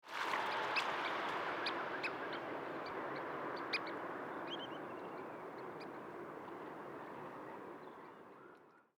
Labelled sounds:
Terek Sandpiper (Xenus cinereus)
- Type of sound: call
- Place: Bandar Abbas beach, Hormozgan Province, Iran
- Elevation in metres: 10
- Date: 2017-04-09 17:02